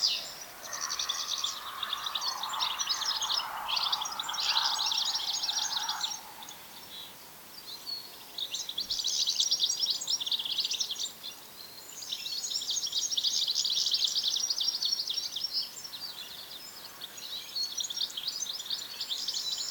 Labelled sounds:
European Goldfinch (Carduelis carduelis)
- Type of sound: song